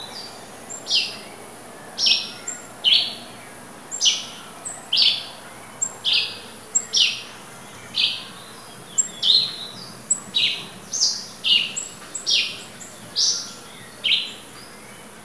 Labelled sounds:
Yellow-green Vireo (Vireo flavoviridis)
- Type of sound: song
- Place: Gomez Farias area, Tamaulipas 100 -, Mexico
- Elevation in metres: 1000
- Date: 2000-06-05 09:00